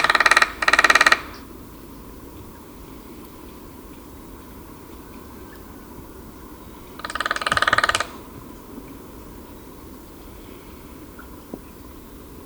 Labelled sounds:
Lesser Spotted Woodpecker (Dryobates minor)